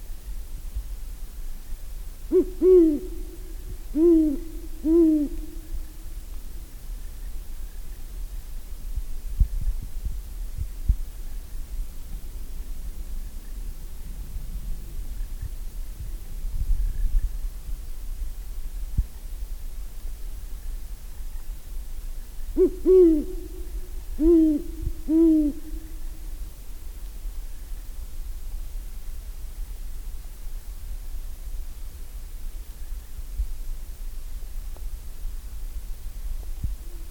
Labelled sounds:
Great Horned Owl (Bubo virginianus)
- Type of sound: song